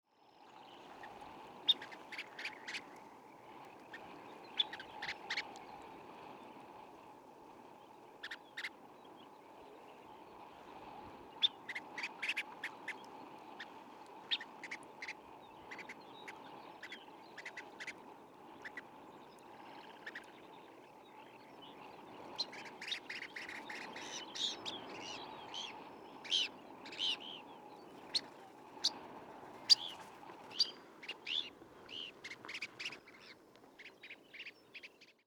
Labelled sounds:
Red Phalarope (Phalaropus fulicarius)
- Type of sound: song
- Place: Barrow, North Slope Borough, Alaska, United States
- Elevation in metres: 0
- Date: 2017-06-11 03:58
- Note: One paire